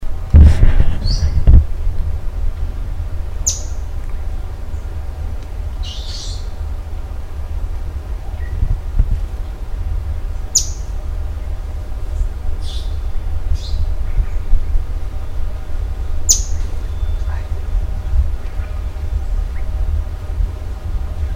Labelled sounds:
Flavescent Flycatcher (Myiophobus flavicans)
- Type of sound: song
- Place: Municipio El Calvario (Meta), Colombia
- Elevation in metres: 2100
- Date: 2012-03-03 07:20